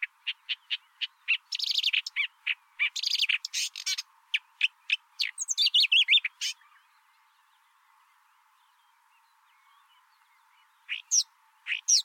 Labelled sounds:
Marsh Warbler (Acrocephalus palustris)
- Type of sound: song